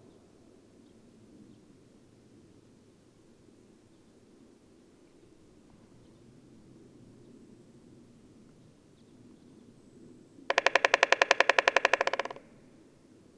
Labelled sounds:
Eurasian Three-toed Woodpecker (Picoides tridactylus)
- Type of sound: drumming